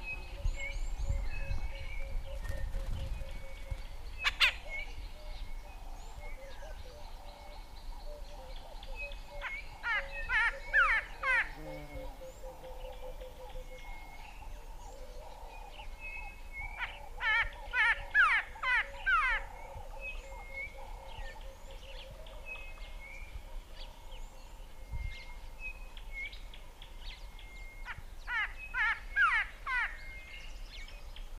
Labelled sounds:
Yellow-bellied Greenbul (Chlorocichla flaviventris)
- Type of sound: song